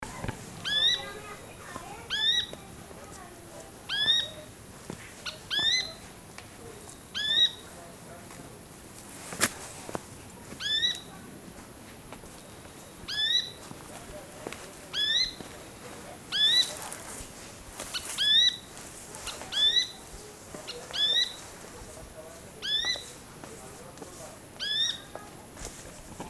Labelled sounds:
Rufous Spinetail (Synallaxis unirufa)
- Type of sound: song
- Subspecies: unirufa
- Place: Parque Natural Chicaque, Cundinamarca, Colombia
- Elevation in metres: 2300
- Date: 2018-07-08 11:18